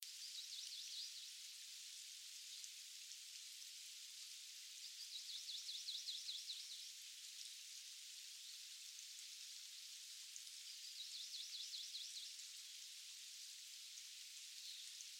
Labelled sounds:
Kauai Amakihi (Chlorodrepanis stejnegeri)
- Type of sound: song
- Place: Alaka'i Swamp trail, Kaua'i, Hawaii, United States
- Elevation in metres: 1100
- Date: 2015-01-09 10:00